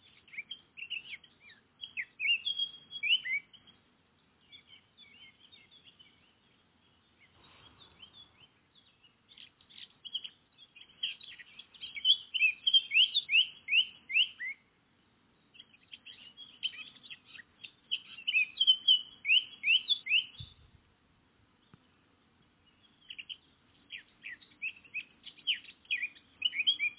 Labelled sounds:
Eurasian Blackcap (Sylvia atricapilla)
- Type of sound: song